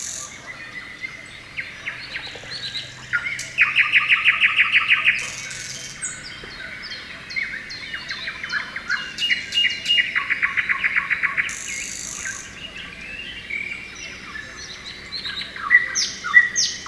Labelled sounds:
Thrush Nightingale (Luscinia luscinia)
- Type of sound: song